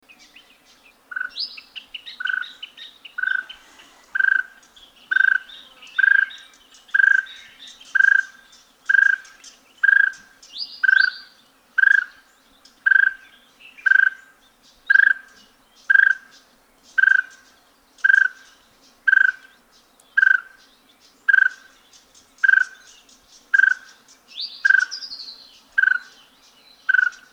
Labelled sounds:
Yellow-fronted Tinkerbird (Pogoniulus chrysoconus)
- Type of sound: song
- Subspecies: xanthostictus
- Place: Harenna Forest, Ethiopia
- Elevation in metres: 2100
- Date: 2015-01-02 08:10
- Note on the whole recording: songs from a bird perched high in a tall tree along a road through primary forest